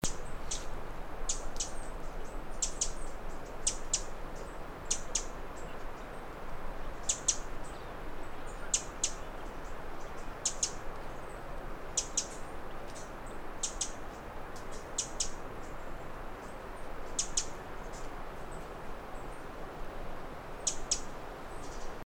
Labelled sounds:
Pacific Wren (Troglodytes pacificus)